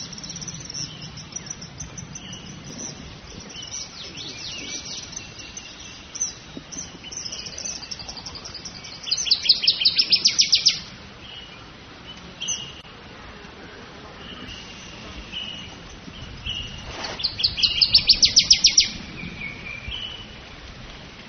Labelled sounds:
Northern Waterthrush (Parkesia noveboracensis)
- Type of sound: song